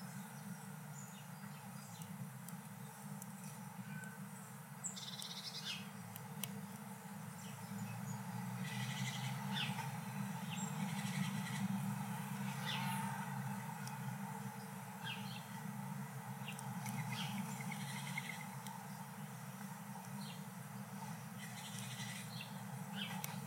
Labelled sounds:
Common Starling (Sturnus vulgaris)
- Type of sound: alarm call, call, song
- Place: Bobingen / Schwettinger -in Bayern, Germany
- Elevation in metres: 516
- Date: 2021-07-27